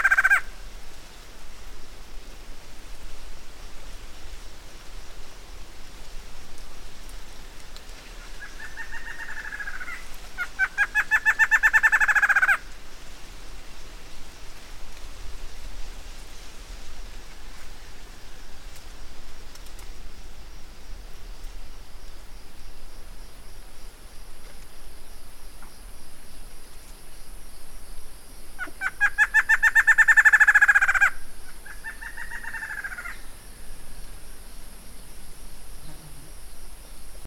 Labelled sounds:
Chestnut-backed Antshrike (Thamnophilus palliatus)